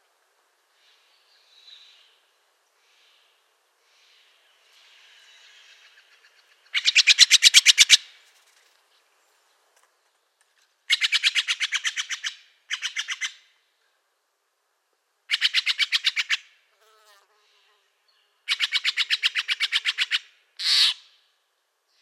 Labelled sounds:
Steller's Jay (Cyanocitta stelleri)
- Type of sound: call